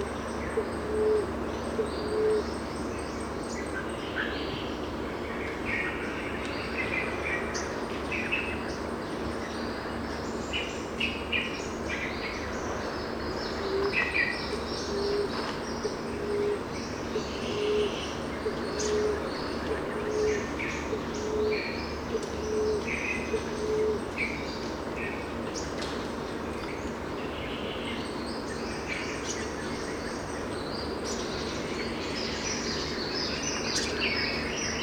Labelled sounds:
Common Emerald Dove (Chalcophaps indica)
- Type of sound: song